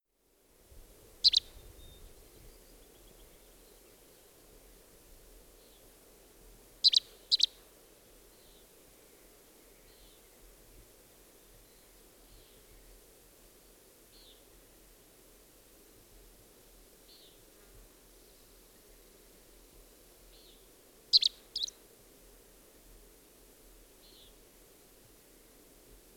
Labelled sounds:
American Grey Flycatcher (Empidonax wrightii)
- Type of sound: song
- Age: adult
- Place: Camp McKinney Rd., near Oliver, British Columbia, Canada
- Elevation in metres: 1100
- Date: 1987-06-06 07:00
- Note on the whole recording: Mono. Microphone in parabola. Analog recording using cassette tape